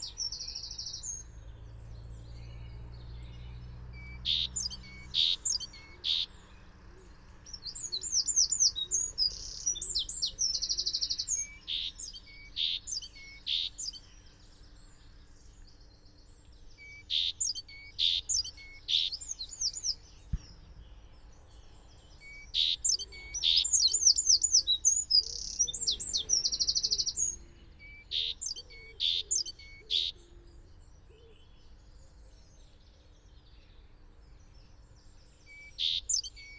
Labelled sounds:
Great Tit (Parus major)
- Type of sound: call